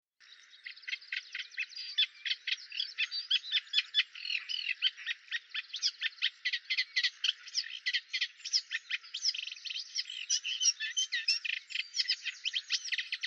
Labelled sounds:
Eurasian Reed Warbler (Acrocephalus scirpaceus)
- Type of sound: song
- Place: Kleiputten Stuivekenskerke, West-Vlaanderen, Belgium
- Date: 2007-04-29 07:30